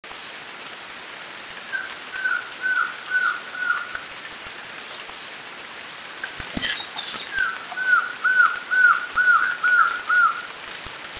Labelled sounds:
Black-throated Trogon (Trogon rufus)
- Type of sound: song
- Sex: male
- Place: PE Intervales, Ribeirao Grande, São Paulo, Brazil
- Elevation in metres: 950
- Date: 2018-09-13 7:13